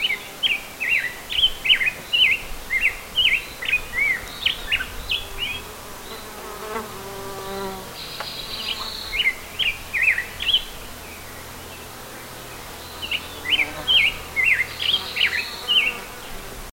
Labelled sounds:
Black-headed Grosbeak (Pheucticus melanocephalus)
- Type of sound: song